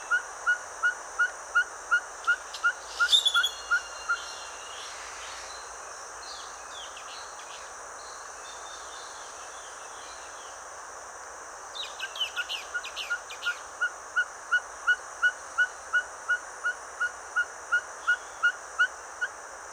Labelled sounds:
Ferruginous Pygmy Owl (Glaucidium brasilianum)
- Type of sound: song